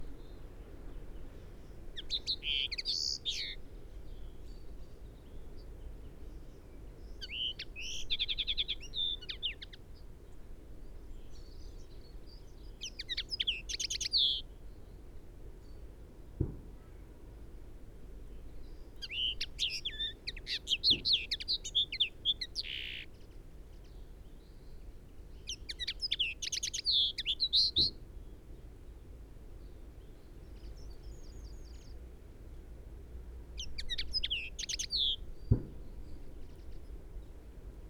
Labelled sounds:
Common Linnet (Linaria cannabina)
- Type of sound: song
- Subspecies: cannabina
- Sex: male
- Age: adult
- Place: Ryedale District, (near Helperthorpe), North Yorkshire, England, United Kingdom
- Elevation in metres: 80
- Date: 2021-04-08 08:41